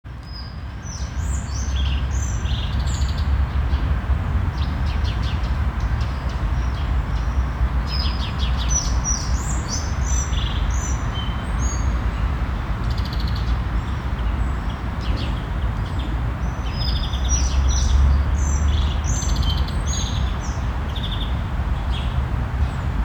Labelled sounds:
Collared Flycatcher (Ficedula albicollis)
- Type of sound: song
- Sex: male
- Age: adult
- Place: Miska likarnia #6, Dnipro, Ukraine
- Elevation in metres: 80
- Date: 2022-05-14 15:30
- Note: Original file. Recorded on iPhone 12 mini (Voice Record app)